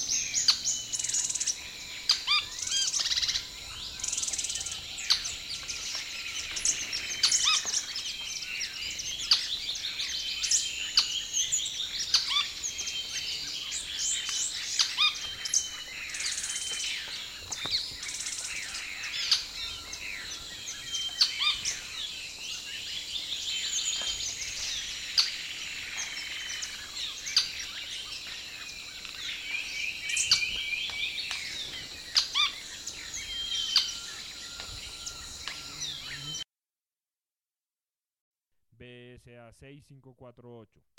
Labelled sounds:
Olive-backed Foliage-gleaner (Automolus infuscatus)